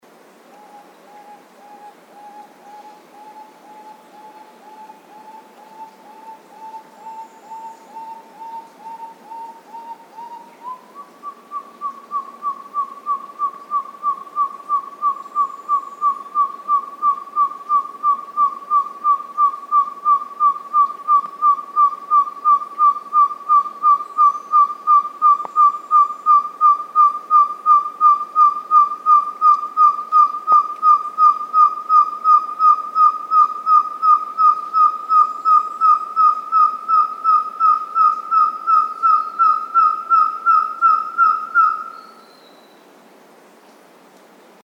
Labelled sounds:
Red-breasted Partridge (Arborophila hyperythra)
- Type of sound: song
- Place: Mount Kinabalu, Sabah, Borneo, Malaysia
- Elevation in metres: 1880
- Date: 2008-07-08 09:19
- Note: After playback. Only one bird singing